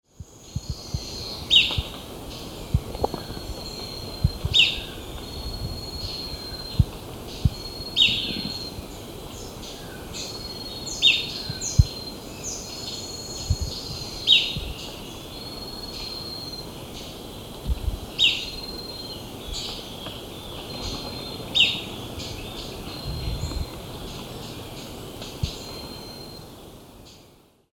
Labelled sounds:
Yellow-throated Spadebill (Platyrinchus flavigularis)
- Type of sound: call
- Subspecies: flavigularis
- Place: Morona-Santiago: w-slope Cord. de Cutucú, Ecuador
- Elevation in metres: 1495
- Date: 2002-08-19 07:10